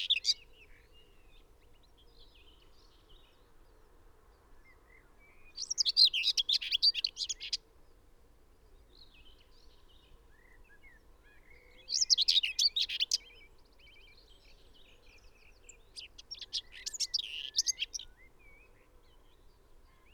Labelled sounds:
Common Whitethroat (Curruca communis)
- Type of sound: song